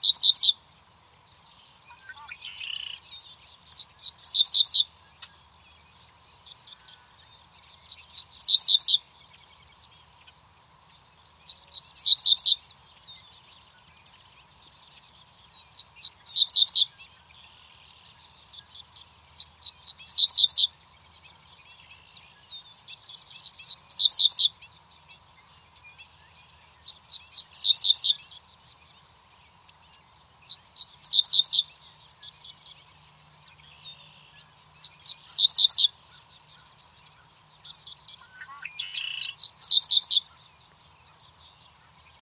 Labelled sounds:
Dickcissel (Spiza americana)
- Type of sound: song